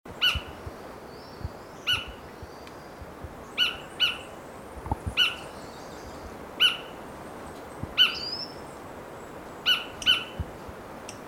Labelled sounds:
Unicolored Tapaculo (Scytalopus unicolor)
- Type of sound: call
- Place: Bosque Cachil, Peru
- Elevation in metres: 2500
- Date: 2010-07-15 09:45
- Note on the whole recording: natural 'keep' calls